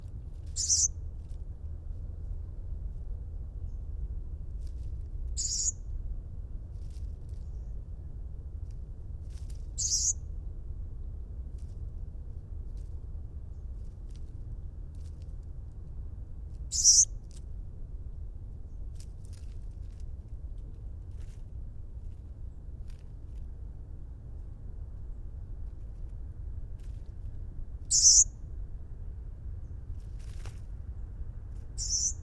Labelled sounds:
Golden-browed Warbler (Basileuterus belli)
- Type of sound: call
- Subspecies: bateli
- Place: Mex DF entrance Desierto de los Leones, Mexico
- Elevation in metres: 2900
- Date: 2015-11-12 08:30